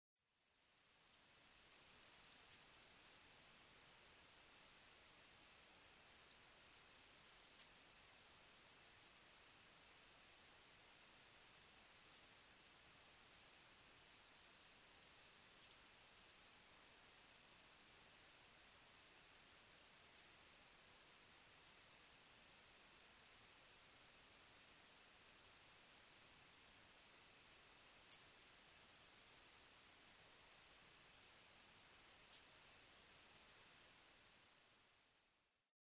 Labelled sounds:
Green-winged Saltator (Saltator similis)
- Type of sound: call
- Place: Yacutinga Lodge, Andresito, Misiones, Argentina